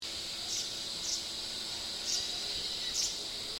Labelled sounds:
Streaked Bulbul (Ixos malaccensis)
- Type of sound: call
- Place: Sabah; Sepilok, Rainforest Discovery Centre (within 1km), Malaysia
- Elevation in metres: 30
- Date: 2009-10-14
- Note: Previously published on AVoCet as AV10522. Certainty: 100%. ID determined by: Seen calling. GPS: GPS. Habitat: Lowland Dipterocarp Forest